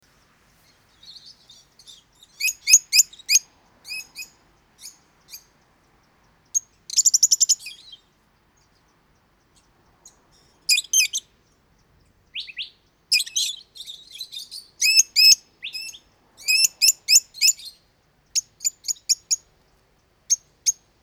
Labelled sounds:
Rosy-faced Lovebird (Agapornis roseicollis)
- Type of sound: call
- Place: Encanto Park, Phoenix, Maricopa Co., Arizona, United States
- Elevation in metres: 340
- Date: 2014-08-28 09:50
- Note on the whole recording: natural vocalization; calls from the same pair as in XC267027, perched near the top of a palm tree